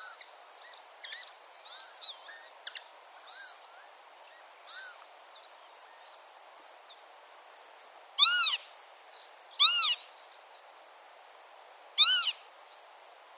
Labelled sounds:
Northern Lapwing (Vanellus vanellus)